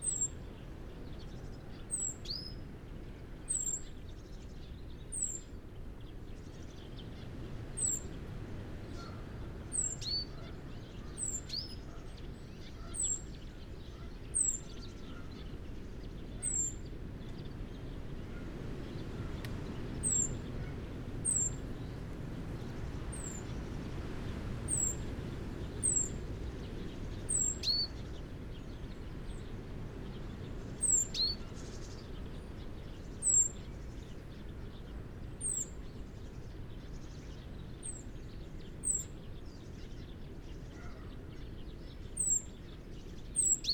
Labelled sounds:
Coal Tit (Periparus ater)
- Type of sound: call